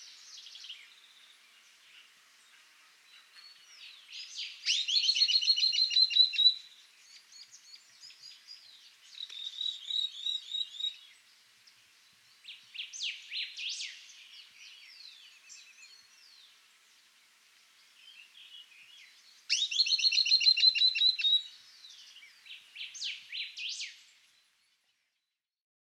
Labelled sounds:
Southern Beardless Tyrannulet (Camptostoma obsoletum)
- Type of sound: song